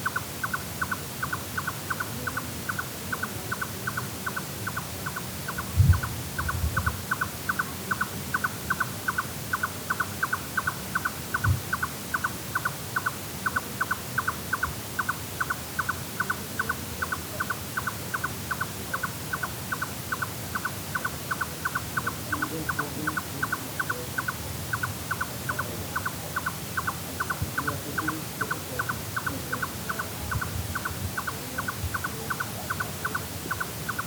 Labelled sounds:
Red-necked Nightjar (Caprimulgus ruficollis)
- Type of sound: song